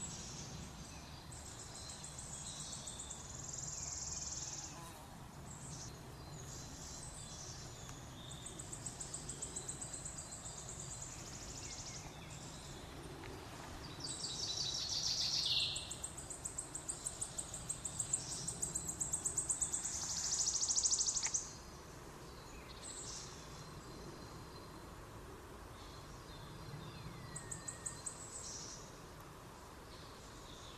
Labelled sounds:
Wood Warbler (Phylloscopus sibilatrix)